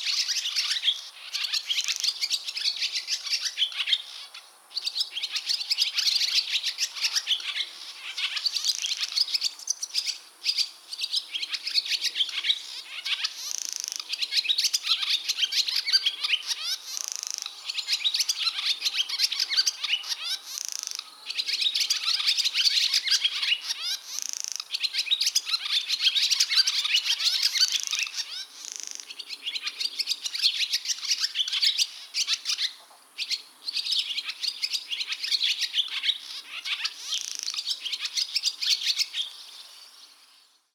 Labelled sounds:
Barn Swallow (Hirundo rustica)
- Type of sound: song